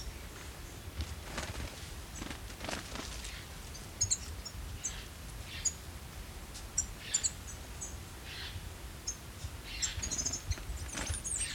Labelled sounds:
Blue-capped Tanager (Sporathraupis cyanocephala)